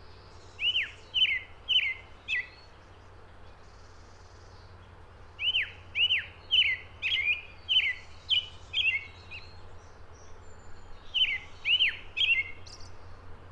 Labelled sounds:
American Robin (Turdus migratorius)
- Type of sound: song